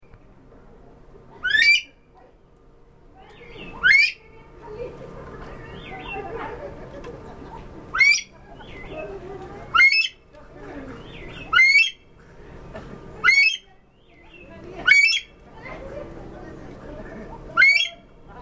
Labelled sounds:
Himalayan Monal (Lophophorus impejanus)
- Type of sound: alarm call, call
- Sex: male
- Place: Sarahan, Shimla, Himachal Pradesh, India
- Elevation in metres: 2200
- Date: 2013-01-20 17:00